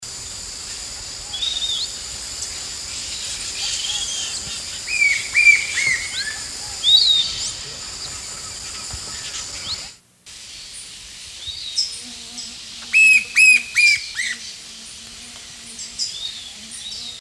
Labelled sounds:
Cream-colored Woodpecker (Celeus flavus)
- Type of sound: call
- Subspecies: flavus
- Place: Sucumbíos: 'Sacha Lodge', n bank Río Napo, Ecuador
- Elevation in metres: 230
- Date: 1994-12-28 8:30